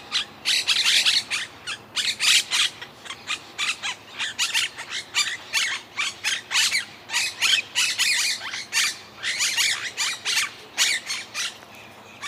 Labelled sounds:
Monk Parakeet (Myiopsitta monachus)
- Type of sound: call